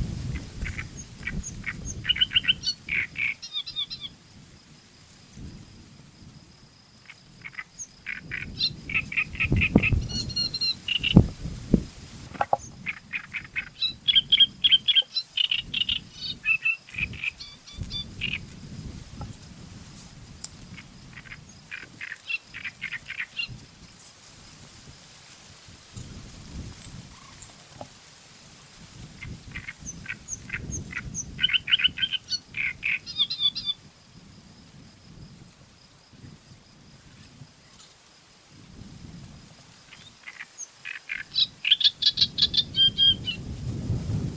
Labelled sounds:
Great Reed Warbler (Acrocephalus arundinaceus)
- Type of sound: song